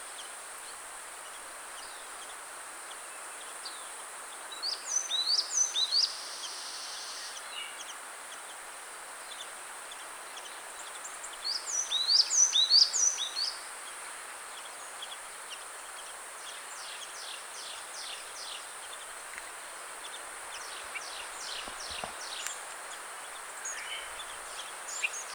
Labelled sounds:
Cabanis's Bunting (Emberiza cabanisi)
- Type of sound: song